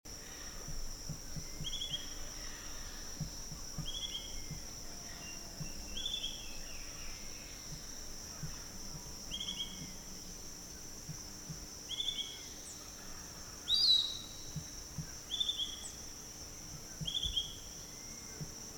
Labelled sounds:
Piratic Flycatcher (Legatus leucophaius)
- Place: PNN Chiribiquete, cunaré- Amú, Colombia
- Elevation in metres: 350
- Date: 2001-01-02